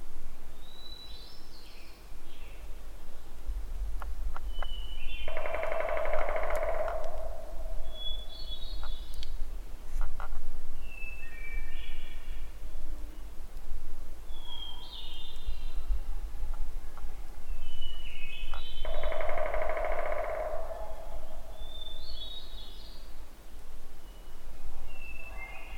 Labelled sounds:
American Three-toed Woodpecker (Picoides dorsalis)
- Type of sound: drumming